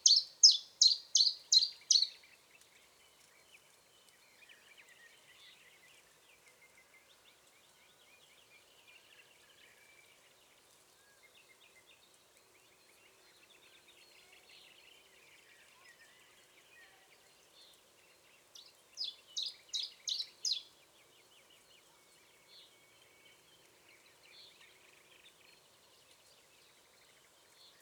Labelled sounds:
Common Chiffchaff (Phylloscopus collybita)
- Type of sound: song